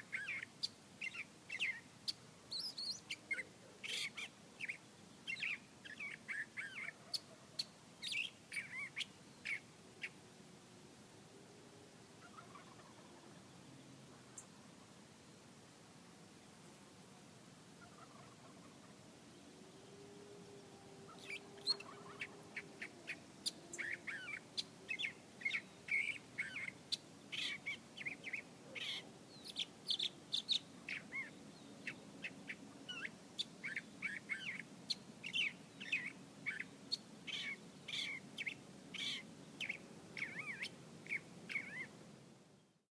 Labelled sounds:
California Thrasher (Toxostoma redivivum)
- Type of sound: song